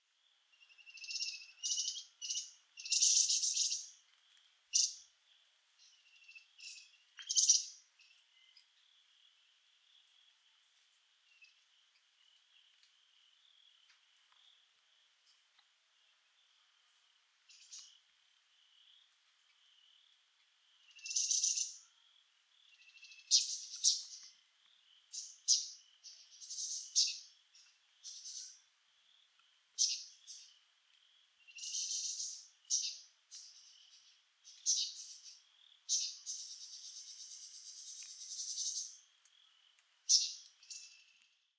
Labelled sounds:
Yunnan Fulvetta (Alcippe fratercula)
- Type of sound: call
- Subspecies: fratercula
- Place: Phou Fa, Phôngsali, Phongsali, Laos
- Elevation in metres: 1600
- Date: 2020-12-08 17:00
- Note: In forest on the hill above town, late afternoon. Originally uploaded as mystery; ID by Jelle Scharringa, see forum